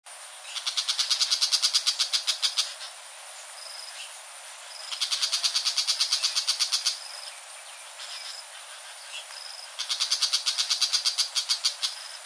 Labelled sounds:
Brown Shrike (Lanius cristatus)
- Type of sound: call
- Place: Tambon Mae Tha, Amphoe Mae Tha, Chang Wat Lampang, Thailand
- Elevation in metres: 260
- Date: 2017-09-12 17:00